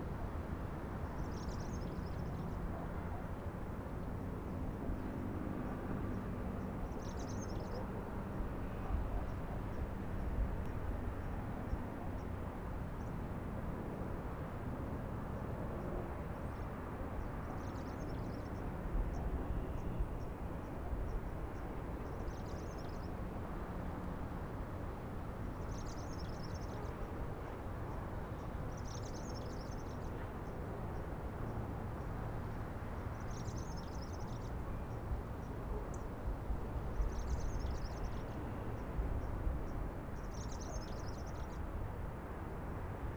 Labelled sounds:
Black Flowerpiercer (Diglossa humeralis)
- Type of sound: song